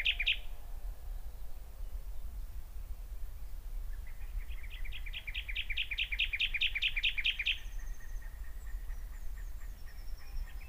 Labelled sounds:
Bangwa Forest Warbler (Bradypterus bangwaensis)
- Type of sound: song